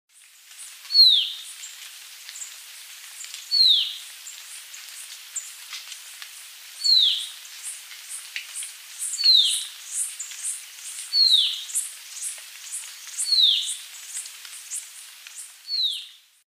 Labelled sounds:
Turquoise Jay (Cyanolyca turcosa)
- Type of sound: call
- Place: Pichincha: Tandayapa ridge 3 km SSW Tandayapa, Ecuador
- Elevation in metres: 2250
- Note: Moore et al. 2013: Bird Sounds of Ecuador DVD Foraging group